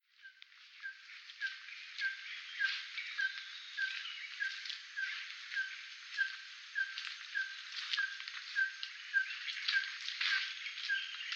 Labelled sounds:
Chestnut Wattle-eye (Platysteira castanea)
- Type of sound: song
- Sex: male
- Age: adult
- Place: Northern return loop, Yala trail, Shinyalu, Kakamega County, Kenya
- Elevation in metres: 1600
- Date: 2019-11-26 10:40
- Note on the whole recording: High and low-pass filters applied to reduce background noise, amplified